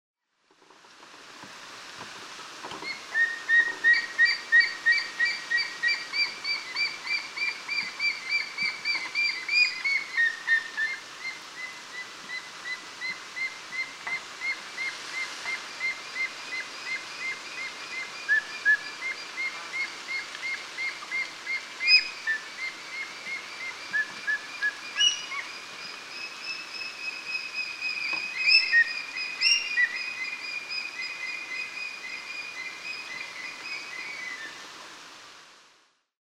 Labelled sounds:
Pale-billed Hornbill (Lophoceros pallidirostris)
- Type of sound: call
- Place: Kasanka National Park, Northern Province, Zambia
- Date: 2016-09-23 08:30